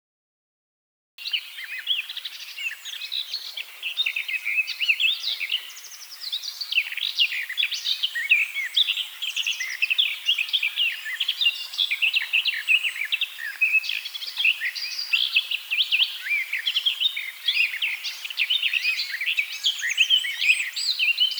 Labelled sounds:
Garden Warbler (Sylvia borin)
- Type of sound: song
- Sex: male
- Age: adult
- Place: beaver marsh behind Klingelbächel, near Thaining, Landsberg am Lech, Oberbayern, Bayern, Germany
- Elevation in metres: 650
- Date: 2022-07-17 06:53
- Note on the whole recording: sings its powerfull summer song in its revier, a big Willow bush near my way. Same as in XC788360